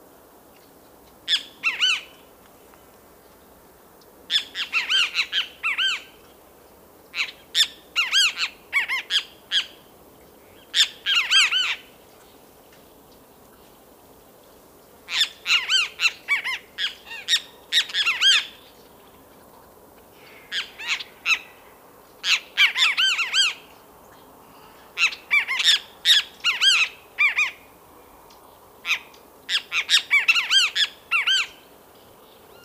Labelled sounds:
Great Kiskadee (Pitangus sulphuratus)
- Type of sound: call